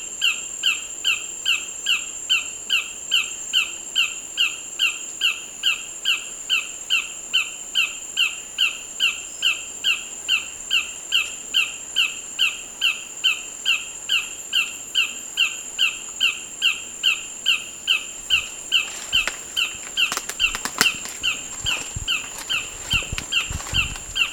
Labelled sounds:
Choco Tapaculo (Scytalopus chocoensis)
- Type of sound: song